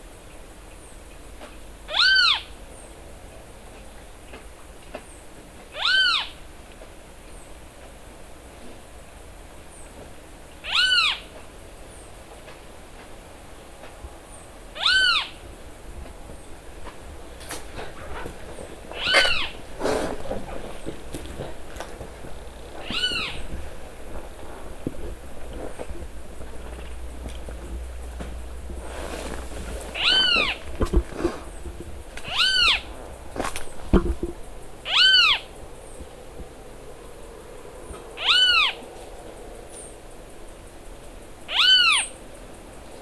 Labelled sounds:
Great Kiskadee (Pitangus sulphuratus)
- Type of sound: call